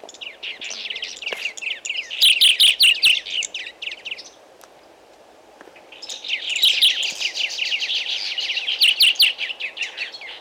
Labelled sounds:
Green-capped Eremomela (Eremomela scotops)
- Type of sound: call